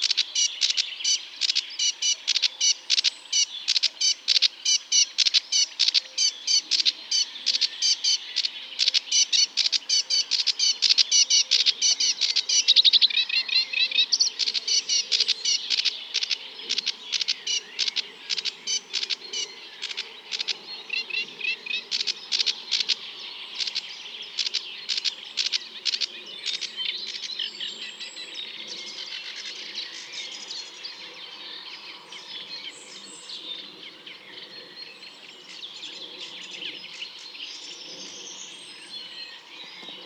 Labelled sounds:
Sedge Warbler (Acrocephalus schoenobaenus)
- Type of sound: song